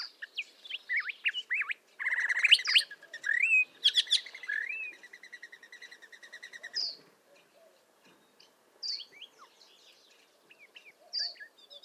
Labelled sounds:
Curve-billed Thrasher (Toxostoma curvirostre)